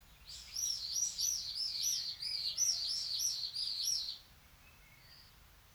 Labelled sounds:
Pallid Swift (Apus pallidus)
- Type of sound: duet
- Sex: female, male
- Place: Córdoba, Córdoba, Andalucía, Spain
- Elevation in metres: 110
- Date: 2020-05-02
- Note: Una pareja que anida en una pequeña colonia en los tejados de un antiguo palacio